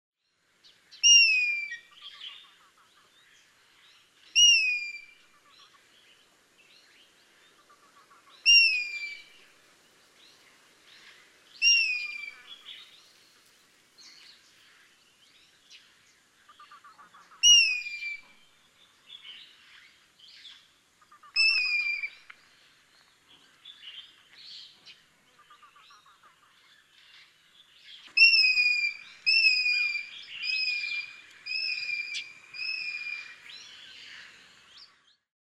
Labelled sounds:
African Grey Hornbill (Lophoceros nasutus)
- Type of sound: call
- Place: Janjanbureh, Janjanbureh, Central River, Gambia
- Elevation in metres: 10
- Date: 2018-06-23 10:30
- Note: Calls, at the end in flight